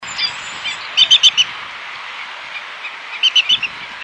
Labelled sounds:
Greater Yellowlegs (Tringa melanoleuca)
- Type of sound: alarm call
- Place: Praia do Vargas - Araruama - RJ, Brazil
- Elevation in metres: 15
- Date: 2007-12-16 16:00